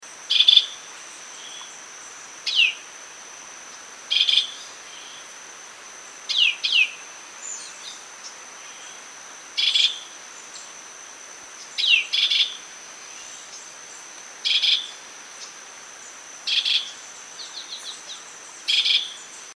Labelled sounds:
Fulvous-vented Euphonia (Euphonia fulvicrissa)
- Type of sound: call
- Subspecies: fulvicrissa
- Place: Cerro Jefe, Panama
- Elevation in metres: 900
- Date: 2016-12-21